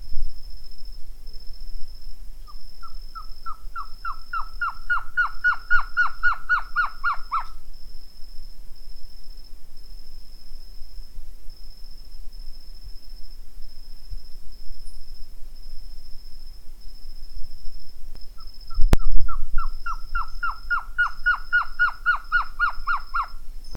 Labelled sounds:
Surucua Trogon (Trogon surrucura)
- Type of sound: song